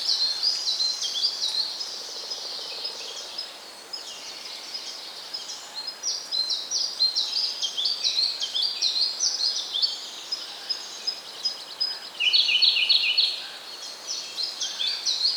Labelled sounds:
Common Chiffchaff (Phylloscopus collybita)
- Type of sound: song